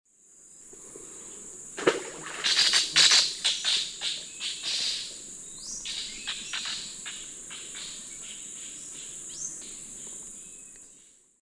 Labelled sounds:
Amazon Kingfisher (Chloroceryle amazona)
- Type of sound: call, calls
- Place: Orellana: Laguna Añangu ('Napo Wildlife Center'), s-bank Río Napo, Ecuador
- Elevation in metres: 225